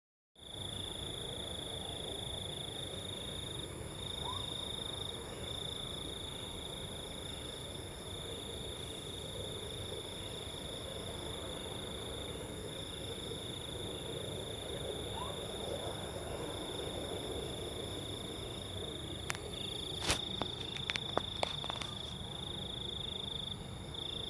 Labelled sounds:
Sunda Scops Owl (Otus lempiji)
- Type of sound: song
- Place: Sumatra, Kabupaten Pelalawan, Riau, Indonesia
- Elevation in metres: 30
- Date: 2020-08-06 20:00
- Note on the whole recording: On the nighborhood. Noisy cricket sound